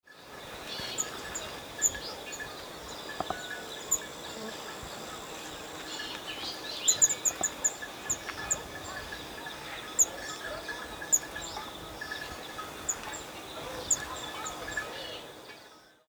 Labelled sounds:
Abyssinian Crimsonwing (Cryptospiza salvadorii)
- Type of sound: call
- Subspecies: kilimensis
- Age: adult
- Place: Kabolet River, Kapcherop Forest, Cherengani Mountains, Kenya
- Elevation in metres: 2000
- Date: 2020-02-27 17:50